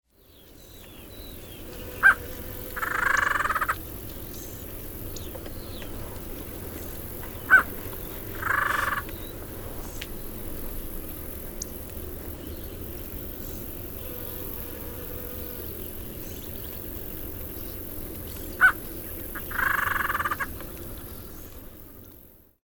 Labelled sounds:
Collared Antshrike (Thamnophilus bernardi)
- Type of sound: call, calls
- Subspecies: bernardi
- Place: Guayas: "Ecuasal", near Salinas, Santa Elena Peninsula, Ecuador
- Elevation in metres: 10